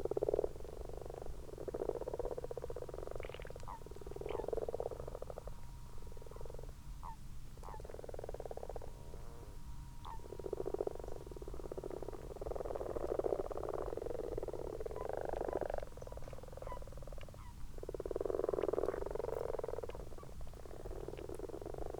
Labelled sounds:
Common Frog (Rana temporaria)
- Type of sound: advertisement call